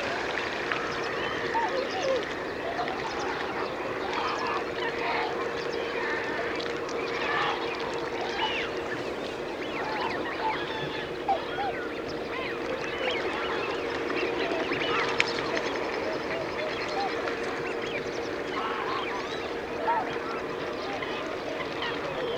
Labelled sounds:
Tundra Swan (Cygnus columbianus)
- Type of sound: call